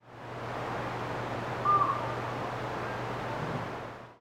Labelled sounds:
Eurasian Bittern (Botaurus stellaris)
- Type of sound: nocturnal flight call
- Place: Acquapendente, Province of Viterbo, Lazio, Italy
- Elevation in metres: 400
- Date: 2023-11-16 22:00